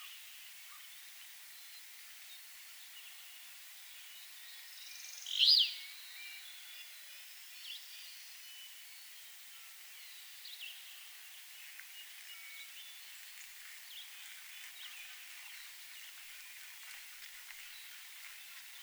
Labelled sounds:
Alder Flycatcher (Empidonax alnorum)